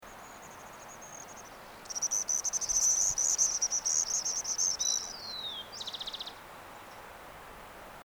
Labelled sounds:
Andean Swift (Aeronautes andecolus)
- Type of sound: flight call
- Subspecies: parvulus
- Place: Arica, Arica, Región de Arica y Parinacota, Chile
- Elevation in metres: 850
- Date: 2015-09-29 19:00